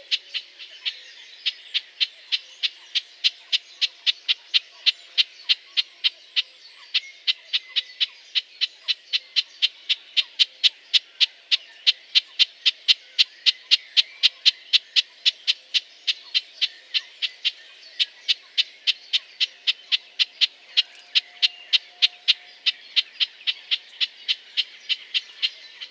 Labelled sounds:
Garden Warbler (Sylvia borin)
- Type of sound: alarm call